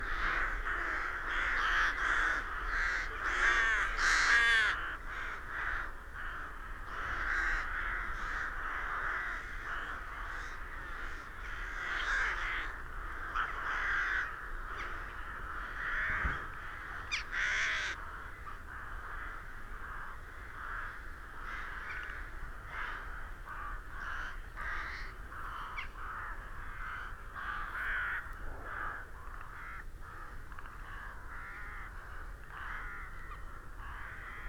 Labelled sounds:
Rook (Corvus frugilegus)
- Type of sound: call, flight call
- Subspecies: frugilegus
- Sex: female, male
- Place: Ryedale District (near West Lutton), North Yorkshire, England, United Kingdom
- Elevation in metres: 100
- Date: 2014-01-05 09:48
- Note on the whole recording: Rook calls ... small flock ... not filtered ... parabolic